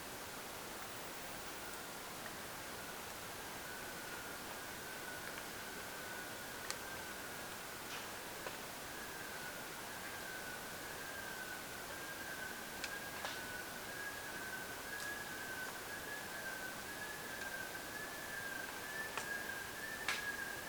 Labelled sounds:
Barred Long-tailed Cuckoo (Cercococcyx montanus)
- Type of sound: call
- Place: Suni camp, Chita Forest, southern Udzungwa Scarp, Tanzania
- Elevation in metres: 1502
- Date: 2019-07-14 06:27